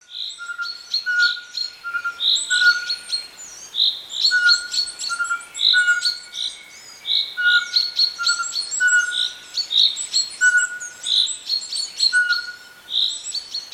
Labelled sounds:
Eurasian Pygmy Owl (Glaucidium passerinum)
- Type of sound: song
- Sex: male
- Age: adult
- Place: Osankarica, Pohorje, Slovenia
- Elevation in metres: 1200
- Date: 2021-06-16 09:00